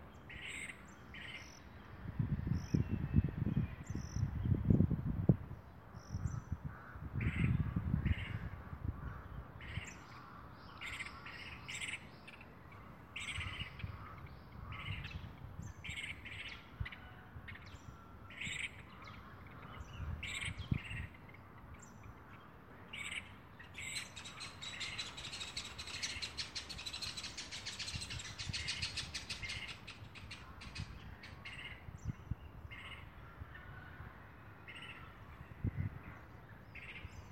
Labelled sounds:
White-headed Barbet (Lybius leucocephalus)
- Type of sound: song